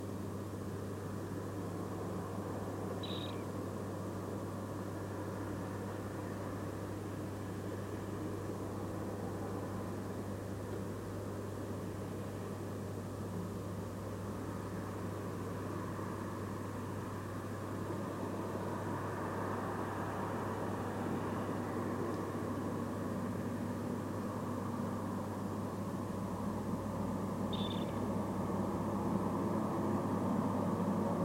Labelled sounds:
Dunlin (Calidris alpina)
- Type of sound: flight call
- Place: Salisbury, Wiltshire, England, United Kingdom
- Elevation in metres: 60
- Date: 2018-08-20 03:14
- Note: Probably an unusual Dunlin